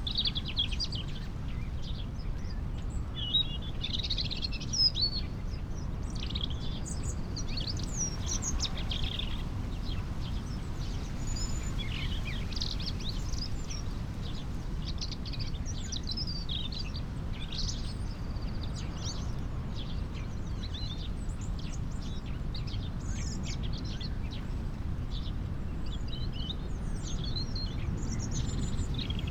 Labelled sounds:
European Robin (Erithacus rubecula)
- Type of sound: song